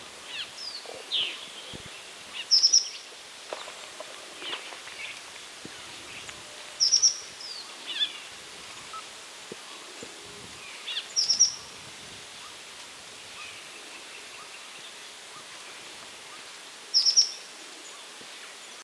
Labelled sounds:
Whiskered Yuhina (Yuhina flavicollis)
- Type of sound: call
- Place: Lay Shi, Hkamti, Sagaing Region, Myanmar
- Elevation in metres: 1400
- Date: 2012-03-13 16:00